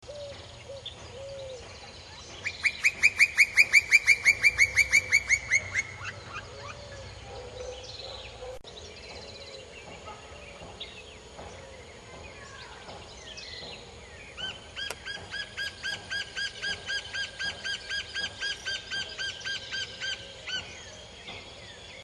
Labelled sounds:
Campo Flicker (Colaptes campestris)
- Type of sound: call, song
- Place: Minas, Uruguay
- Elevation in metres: 00
- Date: 2006-11-28 8:10